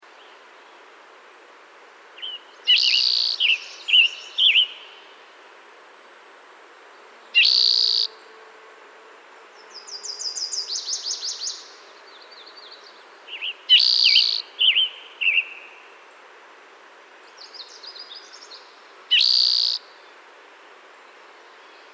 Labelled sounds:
Spotted Towhee (Pipilo maculatus)
- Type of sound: song
- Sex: male
- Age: adult
- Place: Foresthill Divide Road, Placer County, California, United States
- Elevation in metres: 1800
- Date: 2023-06-02 06:40